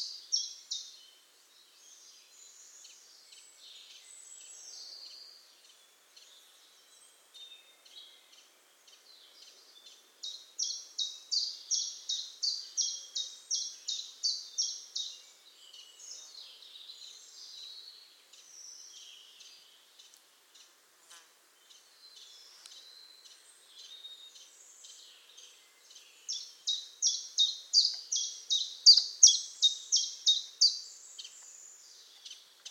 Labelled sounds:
Common Chiffchaff (Phylloscopus collybita)
- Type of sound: song